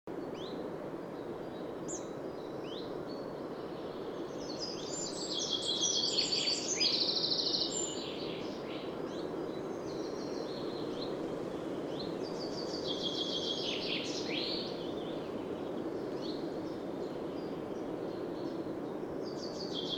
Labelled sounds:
Common Chaffinch (Fringilla coelebs)
- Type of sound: call, song
- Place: Lange Paal, Vlieland, Netherlands
- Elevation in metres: 0
- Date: 2010-05-04 6:00
- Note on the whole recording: winter wren in background code LP1